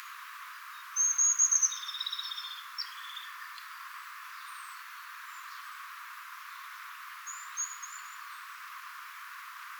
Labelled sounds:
European Crested Tit (Lophophanes cristatus)
- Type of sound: song
- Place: Berlin, Berlin, Germany
- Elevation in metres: 80
- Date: 2017-02-26 16:00